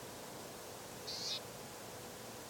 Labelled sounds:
Trumpeter Finch (Bucanetes githagineus)
- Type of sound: flight call, nocturnal flight call
- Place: Province de Boulemane, Fès-Meknès, Morocco
- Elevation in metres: 950
- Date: 2020-06-13 05:00